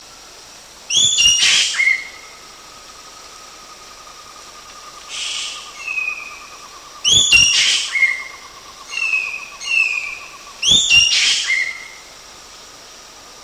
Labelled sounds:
Indochinese Green Magpie (Cissa hypoleuca)
- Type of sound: call
- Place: Vu Qang, Ha Tinh Province, Vietnam
- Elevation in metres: 40
- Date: 1994-06-04
- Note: Previously published on AVoCet as AV4974. Certainty: 100%. ID determined by: not specifically indicated; recordist normally sees birds recorded and indicates if any question. GPS: Threatened Birds of Asia. Habitat: primary forest